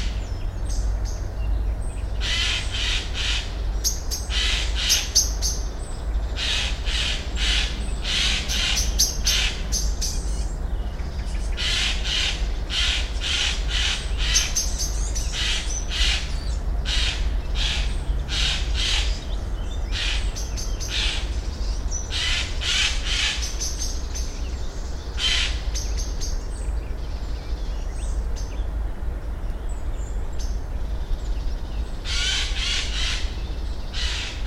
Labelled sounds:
Eurasian Jay (Garrulus glandarius)